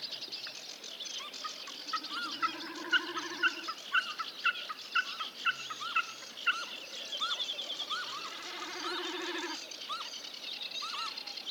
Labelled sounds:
Common Snipe (Gallinago gallinago)